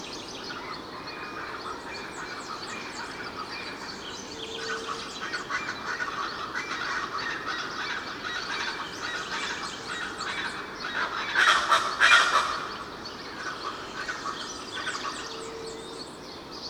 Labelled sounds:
Scaled Chachalaca (Ortalis squamata)
- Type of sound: song
- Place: Florianópolis, Florianópolis, Santa Catarina, Brazil
- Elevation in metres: 20
- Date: 2019-08-28 06:39